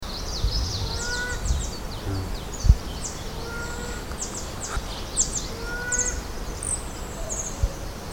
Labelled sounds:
Western Tragopan (Tragopan melanocephalus)
- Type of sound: call
- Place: Shimla, Himachal Pradesh, India
- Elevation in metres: 2400
- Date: 2016-05-05 07:00